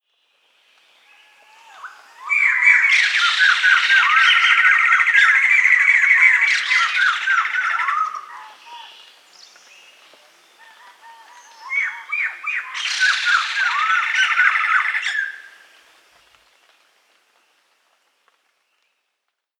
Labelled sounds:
White-crested Laughingthrush (Garrulax leucolophus)
- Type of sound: song
- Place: West end of Oktwin - Paukkhaung Road, Bago Yoma, Bago Region, Myanmar
- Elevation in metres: 240
- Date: 2020-01-09 08:05
- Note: Five individuals seen. Though subspecies differ substantially, I failed to note the plumage